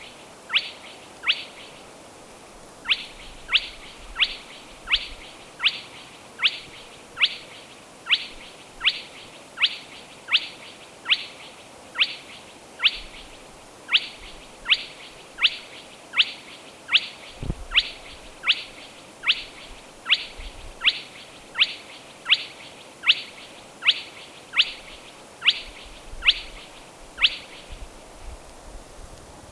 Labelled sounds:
Spotted Crake (Porzana porzana)
- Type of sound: song